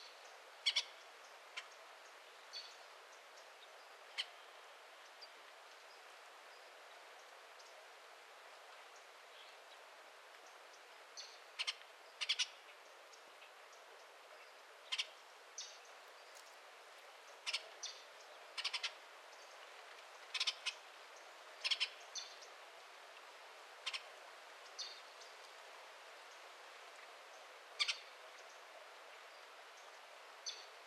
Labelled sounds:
Hooded Oriole (Icterus cucullatus)
- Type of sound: call